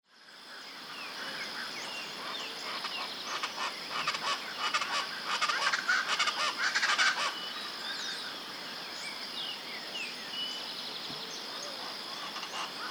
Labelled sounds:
Speckled Chachalaca (Ortalis guttata)
- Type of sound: alarm call, call
- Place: Zumba, Zamora Chinchipe, Ecuador
- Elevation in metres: 1200
- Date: 2017-10-04 08:30